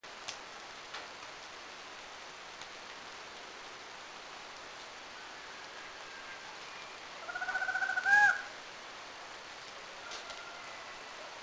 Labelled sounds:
Tropical Screech Owl (Megascops choliba)